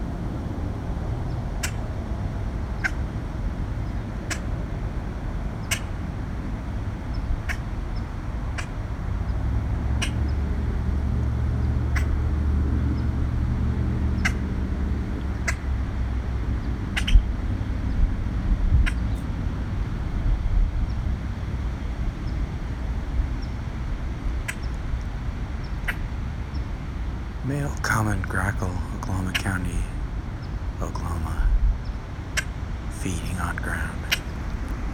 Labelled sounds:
Common Grackle (Quiscalus quiscula)
- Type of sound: call